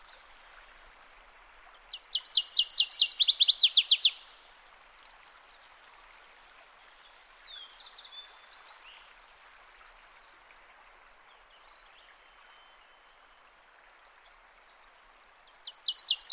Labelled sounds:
Northern Waterthrush (Parkesia noveboracensis)
- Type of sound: song
- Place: Cameron Creek, Waterton NP, Alberta, Canada
- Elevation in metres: 1645
- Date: 2007-06-14 11:37